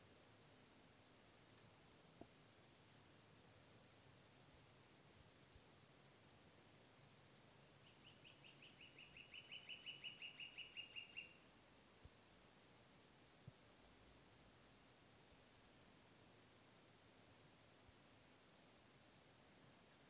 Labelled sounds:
Planalto Woodcreeper (Dendrocolaptes platyrostris)
- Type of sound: song
- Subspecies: platyrostris
- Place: Caxias do Sul, Rio Grande do Sul, Brazil
- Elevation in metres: 850
- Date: 2018-07-31 10:30